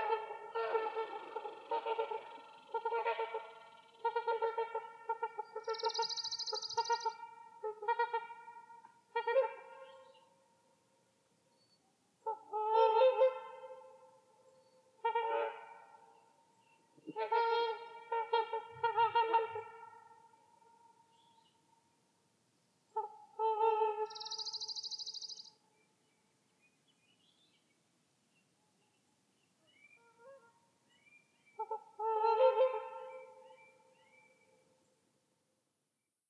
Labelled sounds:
Trumpeter Swan (Cygnus buccinator)